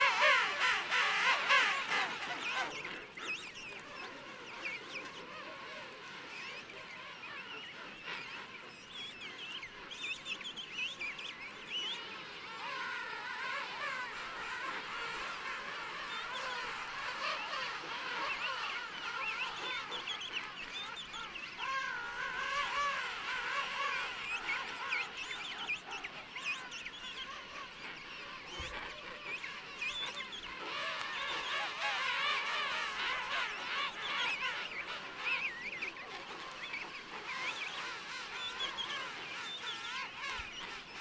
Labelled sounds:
King Penguin (Aptenodytes patagonicus)
- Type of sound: song
- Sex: female, male
- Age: adult, juvenile
- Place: Ratmanoff, France
- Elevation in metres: 0
- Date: 2020-04-14 11:00
- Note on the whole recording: Manchotière